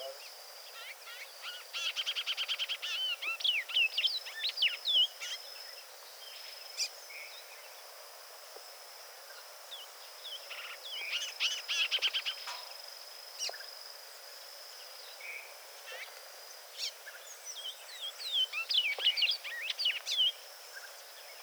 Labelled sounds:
Large-billed Seed Finch (Sporophila crassirostris)
- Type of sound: song
- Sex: male
- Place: La Union Road, 6.5 km NW of Alto Tambo, Esmeraldas, Ecuador
- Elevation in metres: 650
- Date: 2023-01-16 08:30